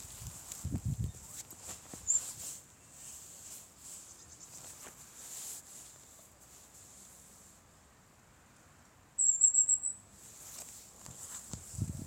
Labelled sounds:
Common Firecrest (Regulus ignicapilla)
- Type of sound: call